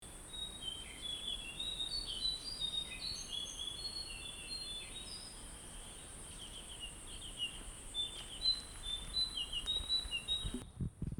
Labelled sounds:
Lesser Shortwing (Brachypteryx leucophris)
- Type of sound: song
- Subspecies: leucophris
- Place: Banjar, Buleleng, Bali, Indonesia
- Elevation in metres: 1200
- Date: 2014-09-26 11:30
- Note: in forest area